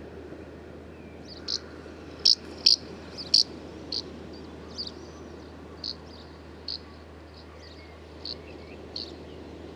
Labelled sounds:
Common House Martin (Delichon urbicum)
- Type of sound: alarm call
- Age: adult
- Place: Arrondissement d'Avranches (near Jullouville), Manche, Normandie, France
- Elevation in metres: 10
- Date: 2023-05-12 13:15